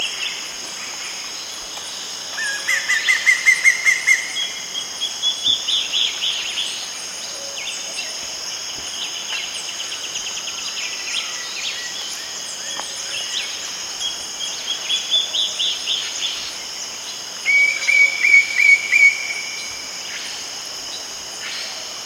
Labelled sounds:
Ringed Woodpecker (Celeus torquatus)
- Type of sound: call, song
- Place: 'piste Armontabo', piste de Saut Maripa, Saint-Georges, French Guiana
- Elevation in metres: 90
- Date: 2019-01-26 09:00